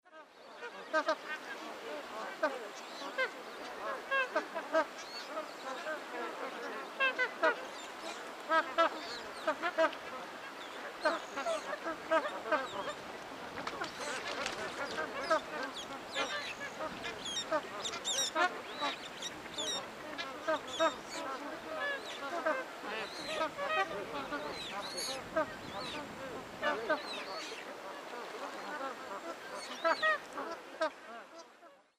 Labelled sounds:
Magpie Goose (Anseranas semipalmata)
- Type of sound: call
- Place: Hasties Swamp National Park, Queensland, Australia
- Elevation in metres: 750
- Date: 2015-08-19 11:30
- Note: group of birds resting near small lake